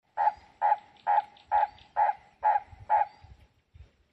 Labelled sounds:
Purple-crested Turaco (Gallirex porphyreolophus)
- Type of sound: song
- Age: adult
- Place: Lake Manyara National Park, Babati, Arusha, Tanzania
- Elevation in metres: 950
- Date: 2023-03-03 9:43
- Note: bird vocalising naturaly after playback